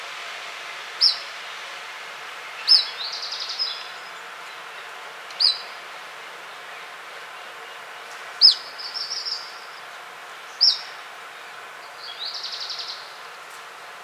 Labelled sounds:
Common Chiffchaff (Phylloscopus collybita)
- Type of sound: call
- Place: Montpellier, Hérault, Occitanie, France
- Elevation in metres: 40
- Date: 2023-09-25 07:58